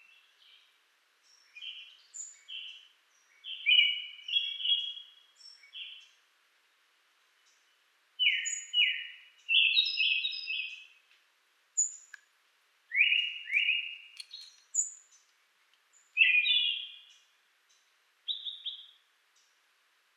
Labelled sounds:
Black Thrush (Turdus infuscatus)
- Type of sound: song